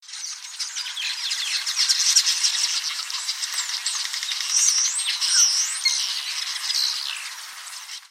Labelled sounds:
Village Weaver (Ploceus cucullatus)
- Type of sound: song
- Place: Port Alfred, Western District, Eastern Cape, South Africa
- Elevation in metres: 0
- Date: 2018-09-27 10:27
- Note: Calls from nesting colony near farm homestead